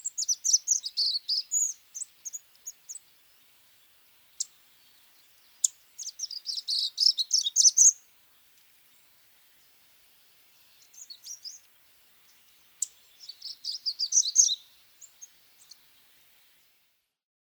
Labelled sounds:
Townsend's Warbler (Setophaga townsendi)
- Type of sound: song